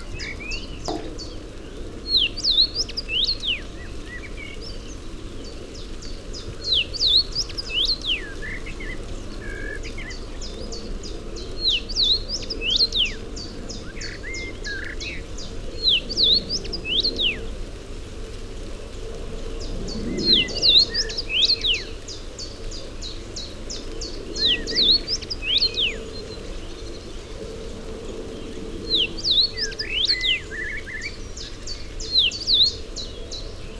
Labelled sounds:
Common Rosefinch (Carpodacus erythrinus)
- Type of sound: song